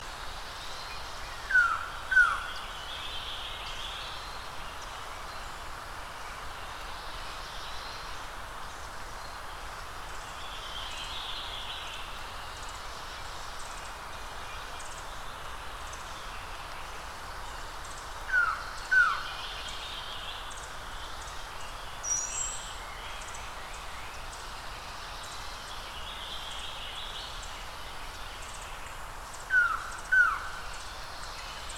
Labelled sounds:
Collared Trogon (Trogon collaris)
- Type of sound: song
- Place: Lagos de Montebello, Chiapas, Mexico
- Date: 2003-04-12 07:15
- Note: ID certainty 100%. (Archiv. tape 164 side B track 18 seq. A)